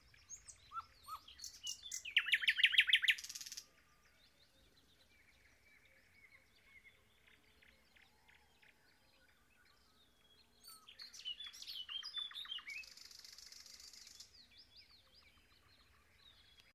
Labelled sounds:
Thrush Nightingale (Luscinia luscinia)
- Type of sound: song